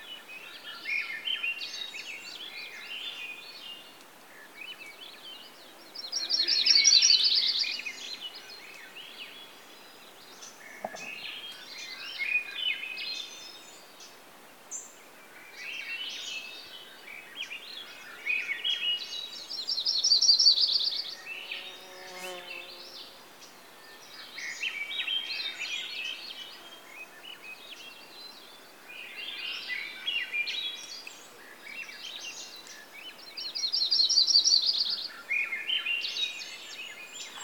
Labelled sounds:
Swainson's Thrush (Catharus ustulatus)
- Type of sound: song